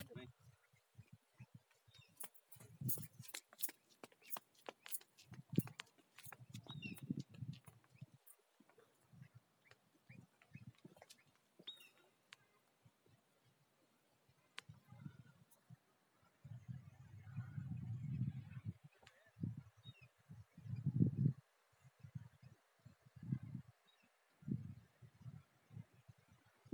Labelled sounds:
Rufous-bellied Eagle (Lophotriorchis kienerii)
- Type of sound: flight call
- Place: Kodaikanal, Dindigul, Tamil Nadu, India
- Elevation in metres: 2300
- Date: 2019-06-13 09:30